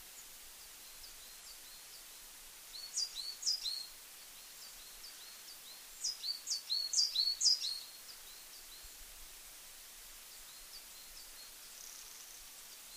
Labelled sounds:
Coal Tit (Periparus ater)